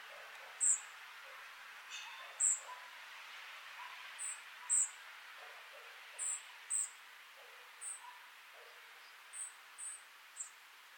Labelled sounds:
Spotted Flycatcher (Muscicapa striata)
- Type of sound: call
- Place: Głogów (near Ruszowice), głogowski, Województwo dolnośląskie, Poland
- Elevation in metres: 100
- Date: 2022-08-14 19:35
- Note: garden, at least 3 birds